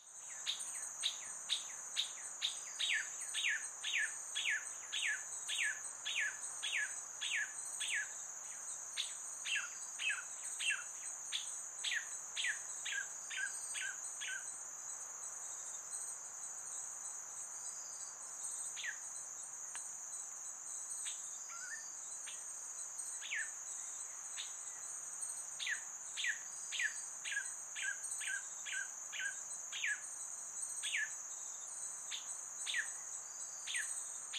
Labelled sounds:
Grey-headed Bristlebill (Bleda canicapillus)
- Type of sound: call, song
- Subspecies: canicapillus
- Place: Libassa Ecolodge, Margibi, Liberia
- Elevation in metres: 10
- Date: 2015-06-13 17:30